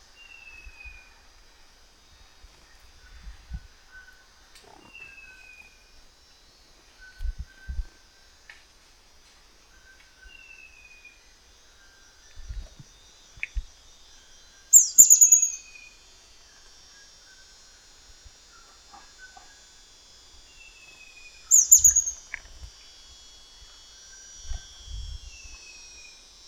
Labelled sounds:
White-throated Manakin (Corapipo gutturalis)
- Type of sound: song